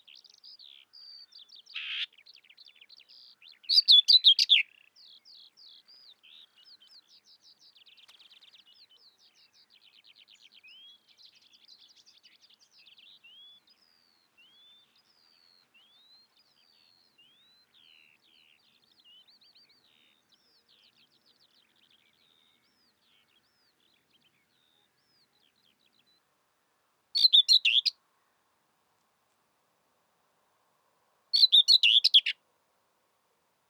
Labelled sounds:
Common Whitethroat (Curruca communis)
- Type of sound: song